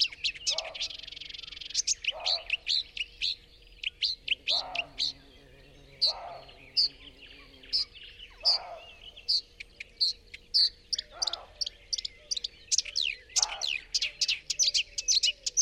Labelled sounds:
Marsh Warbler (Acrocephalus palustris)
- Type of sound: song